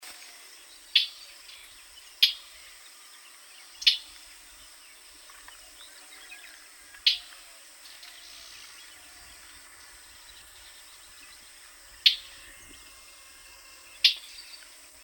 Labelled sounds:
Clamorous Reed Warbler (Acrocephalus stentoreus)
- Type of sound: call
- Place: Shrigao, Bicholim, North Goa, Goa, India
- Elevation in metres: 0
- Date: 2015-11-29 08:00